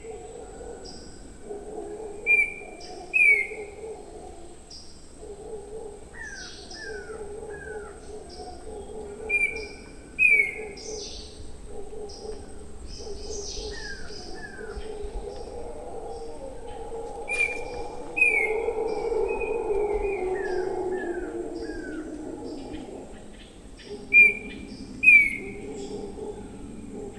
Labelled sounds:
Chestnut-backed Antbird (Poliocrania exsul)
- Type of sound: song